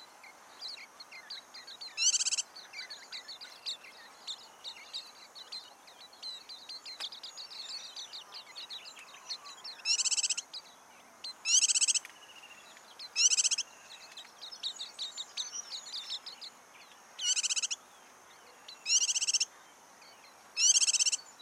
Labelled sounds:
Silvereye (Zosterops lateralis)
- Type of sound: call